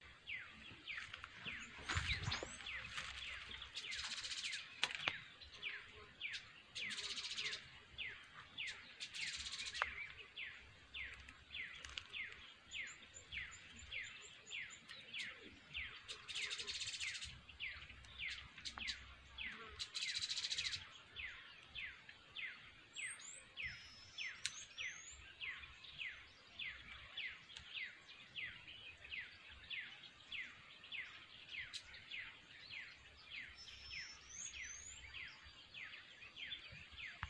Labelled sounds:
Black-backed Puffback (Dryoscopus cubla)
- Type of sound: whistle
- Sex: male
- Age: adult
- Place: Mandegee farm, oloitoktok, Kenya
- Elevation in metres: 1500
- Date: 2022-01-16 10:26
- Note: an alarm call from a red cheeked cordon bleu heard in the recording